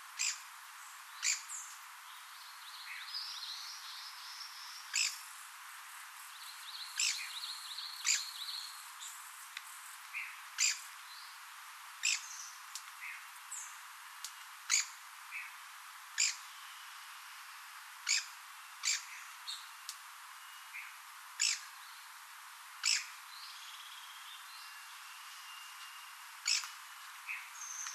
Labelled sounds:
Serra do Mar Tyrannulet (Phylloscartes difficilis)
- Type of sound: call